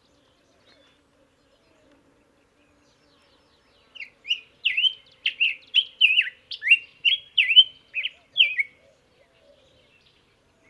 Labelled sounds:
Hepatic Tanager (Piranga hepatica)
- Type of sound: song